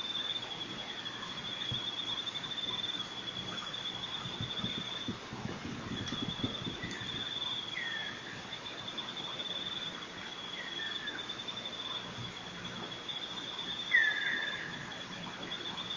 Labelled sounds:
Pauraque (Nyctidromus albicollis)
- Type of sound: calls? song?